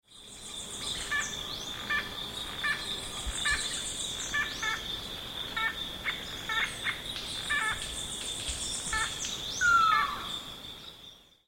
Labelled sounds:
Rio de Janeiro Antbird (Cercomacra brasiliana)
- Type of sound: duet, song
- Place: Balbina Forest, Bandeira, MG, Brazil
- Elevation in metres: 700
- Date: 2008-08-26 08:30
- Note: A pair singing from dense valley-side vegetation in response to playback